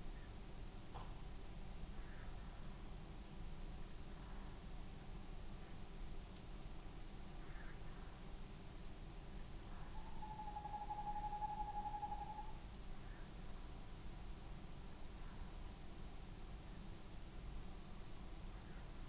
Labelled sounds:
Tawny Owl (Strix aluco)